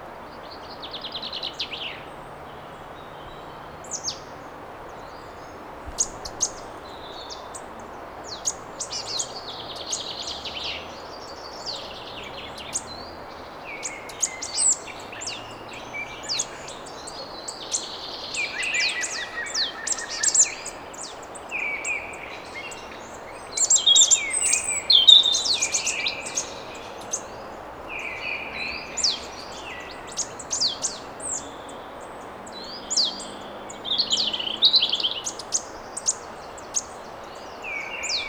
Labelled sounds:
Marsh Tit (Poecile palustris)
- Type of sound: call